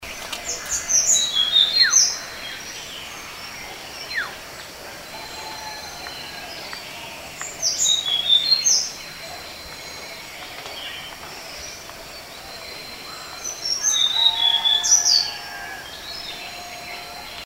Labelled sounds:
Pale-chinned Blue Flycatcher (Cyornis poliogenys)
- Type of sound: song
- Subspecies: poliogenys
- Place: Tea plantation, Golaghat, Assam, India
- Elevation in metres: 80
- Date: 2012-11-24 11:30